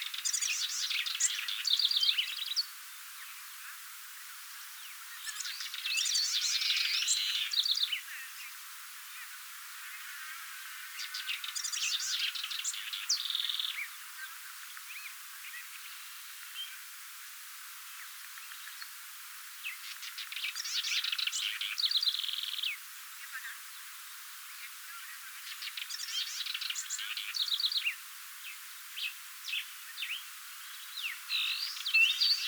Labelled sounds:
House Wren (Troglodytes aedon)
- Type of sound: song